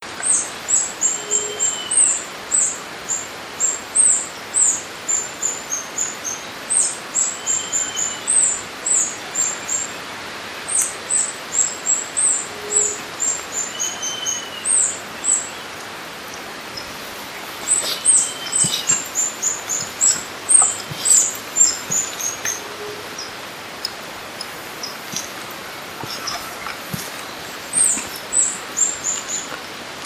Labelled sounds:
Reddish Hermit (Phaethornis ruber)
- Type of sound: song
- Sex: male
- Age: adult
- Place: Goiânia, Goiás, Fazenda Lageado, Brazil
- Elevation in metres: 900
- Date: 2021-07-05 9:02